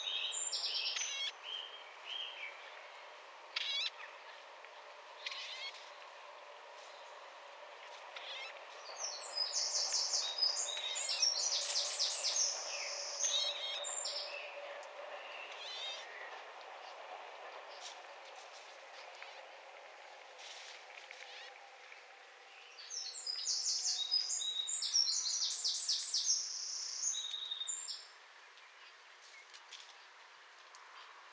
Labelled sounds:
Marsh Warbler (Acrocephalus palustris)
- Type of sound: alarm call, call, nasal call
- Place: Gif-sur-Yvette, Essonne, Île-de-France, France
- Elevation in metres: 70
- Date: 2020-06-23 21:00